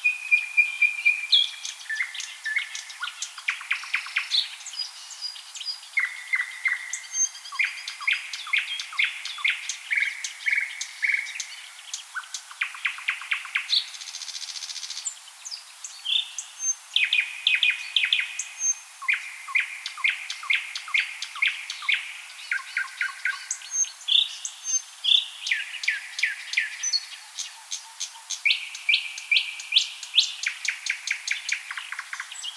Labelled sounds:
Thrush Nightingale (Luscinia luscinia)
- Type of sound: song